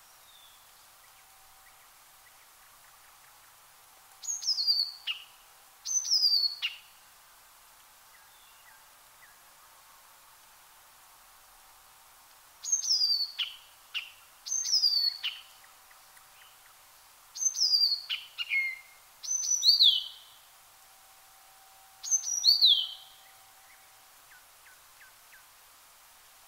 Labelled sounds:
Blyth's Reed Warbler (Acrocephalus dumetorum)